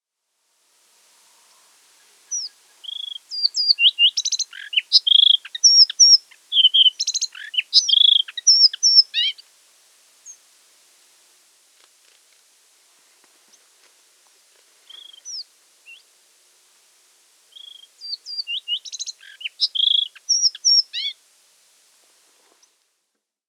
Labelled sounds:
Redthroat (Pyrrholaemus brunneus)
- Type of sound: song
- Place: Daggar Hills, Shire of Mount Magnet, Western Australia, Australia
- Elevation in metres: 360
- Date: 2017-08-03 08:00